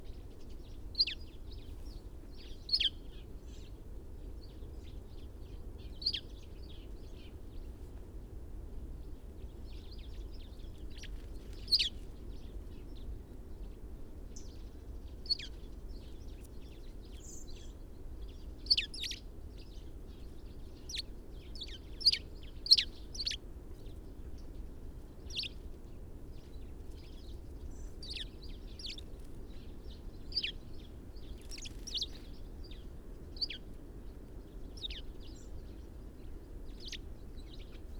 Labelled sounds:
Eurasian Tree Sparrow (Passer montanus)
- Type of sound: call, flight call
- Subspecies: montanus
- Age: adult
- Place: Bempton Cliffs, East Riding of Yorkshire, England, United Kingdom
- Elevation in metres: 90
- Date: 2019-12-13 08:37